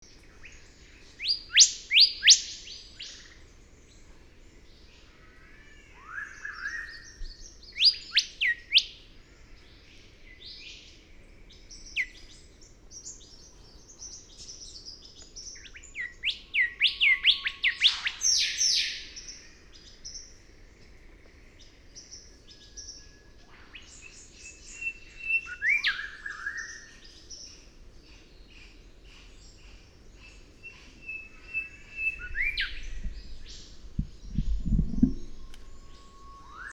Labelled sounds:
Australian Golden Whistler (Pachycephala pectoralis)
- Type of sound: song
- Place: Lamington National Park (near O'reilly), Queensland, Australia
- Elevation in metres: 900
- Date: 2011-10-24 06:30